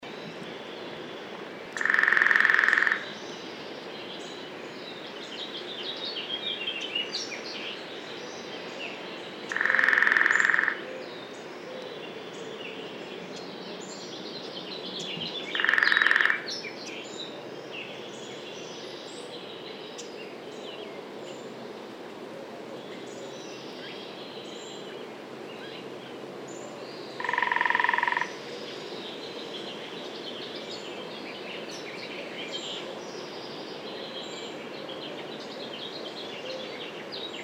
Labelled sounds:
Nuttall's Woodpecker (Dryobates nuttallii)
- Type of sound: drumming
- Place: Grizzly Slough, Sacramento County, California, United States
- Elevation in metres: 10
- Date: 2018-05-06 06:10